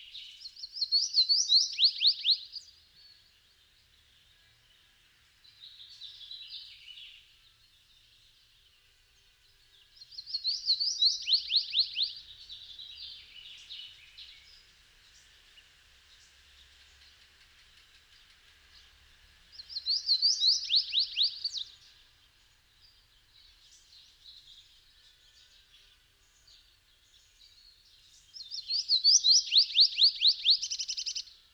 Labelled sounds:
Cinnamon-rumped Seedeater (Sporophila torqueola)
- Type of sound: song
- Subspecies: torqueola
- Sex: male
- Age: adult
- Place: MEX, Oax, oaxaca Jardin Botanico, Mexico
- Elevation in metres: 1600
- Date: 2020-07-26 11:30
- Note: wildtronics mono amplified TAscam Dr05 normalized -10db and aufilter